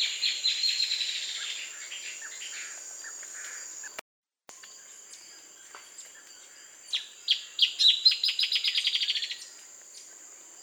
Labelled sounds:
Striated Antbird (Drymophila devillei)